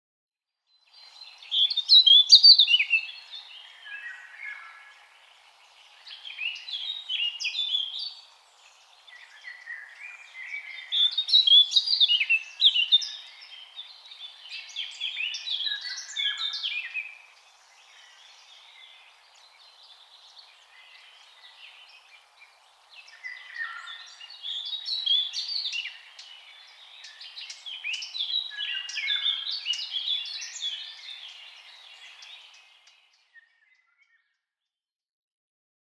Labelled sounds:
Eurasian Blackcap (Sylvia atricapilla)
- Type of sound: song
- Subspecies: atricapilla
- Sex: male
- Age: adult
- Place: Gmina Kostrzyn (near Trzek), Poznański, wielkopolskie, Poland
- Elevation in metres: 100
- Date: 2020-05-08 07:00